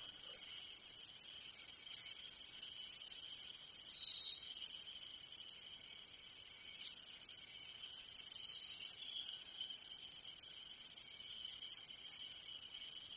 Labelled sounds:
Grey-chested Jungle Flycatcher (Cyornis umbratilis)
- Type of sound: song